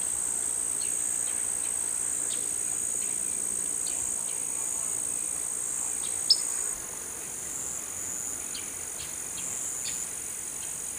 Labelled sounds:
Solitary Sandpiper (Tringa solitaria)
- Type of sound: call